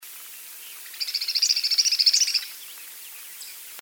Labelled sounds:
Checkered Woodpecker (Veniliornis mixtus)
- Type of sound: song
- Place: Estancia Perforacion, Santa Cruz dept., Bolivia
- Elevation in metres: 480
- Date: 2001-09-27 08:30
- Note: Natural song from an unseen bird (probably a different individual from XC151246 ) about 2m up in chaco vegetation